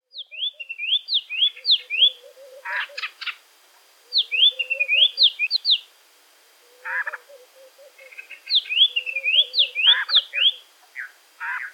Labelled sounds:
White-browed Scrub Robin (Cercotrichas leucophrys)
- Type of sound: song
- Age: adult
- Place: City of Matlosana (near Hartbeesfontein), Southern DC, North West, South Africa
- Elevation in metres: 1400
- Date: 2021-05-21 17:00
- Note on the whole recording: Three seperate tracks of the same bird calling, but with different background birds